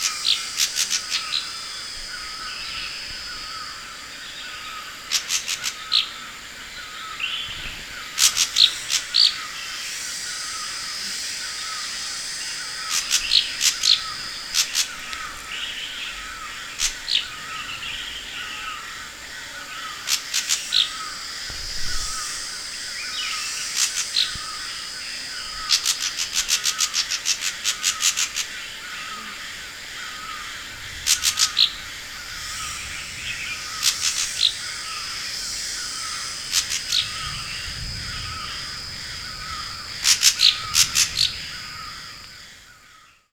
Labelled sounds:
Ashy Drongo (Dicrurus leucophaeus)
- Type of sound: call